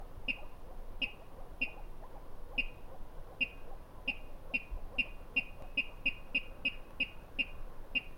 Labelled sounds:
Water Rail (Rallus aquaticus)
- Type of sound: song
- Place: Gmina Rogowo, żniński, kujawsko-pomorskie, Poland
- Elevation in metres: 90
- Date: 2020-04-09 21:00
- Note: Call form reed beds